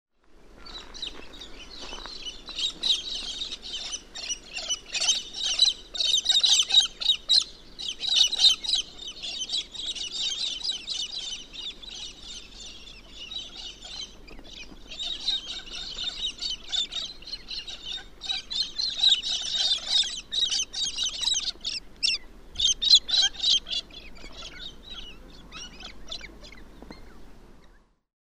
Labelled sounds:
Galah (Eolophus roseicapilla)
- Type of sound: call
- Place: Birdsville track, South Australia, Australia
- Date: 2023-10-25 10:00